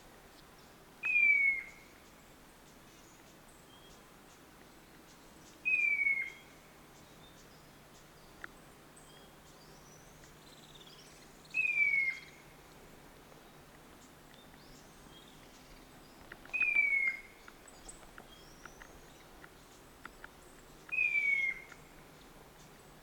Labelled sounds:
Rufous-faced Antpitta (Grallaria erythrotis)
- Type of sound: call
- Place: Corani Forest, Chapare, Departamento de Cochabamba, Bolivia
- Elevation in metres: 2900
- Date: 2021-04-08 15:21